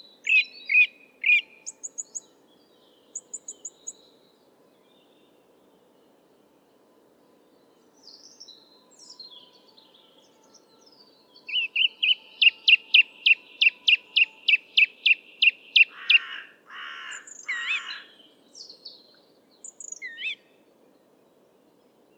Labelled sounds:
Song Thrush (Turdus philomelos)
- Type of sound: song